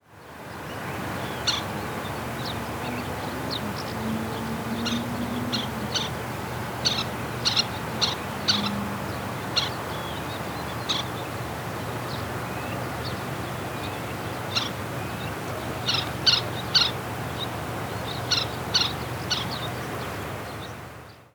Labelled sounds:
Little Tern (Sternula albifrons)
- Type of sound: call, flight call
- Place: Salinas da Ribeira do Almargem, Tavira, Faro, Portugal
- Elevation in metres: 0
- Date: 2020-05-20 20:33